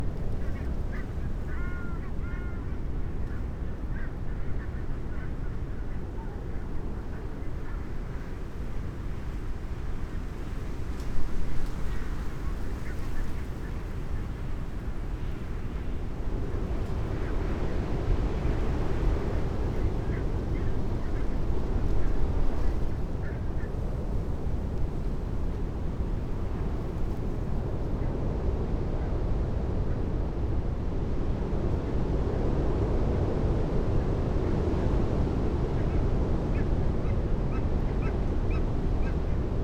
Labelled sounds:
Barnacle Goose (Branta leucopsis)
- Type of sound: call, flight call
- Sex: female, male
- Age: adult
- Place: Ruthwell, Dumfries and Galloway, Scotland, United Kingdom
- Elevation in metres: 10
- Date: 2022-01-29 07:20
- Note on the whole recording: Barnacle geese call ... xlr SASS on tripod to Zoom H5 ... unattended time edited extended recording ... background noise